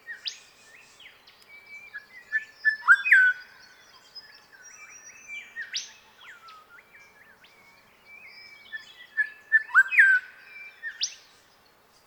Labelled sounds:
Grey Shrikethrush (Colluricincla harmonica)
- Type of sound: call